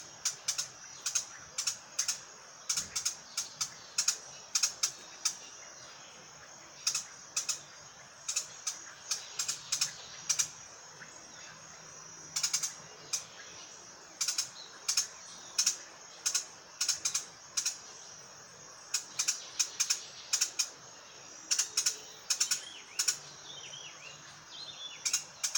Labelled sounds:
Rufous-and-white Wren (Thryophilus rufalbus)
- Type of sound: call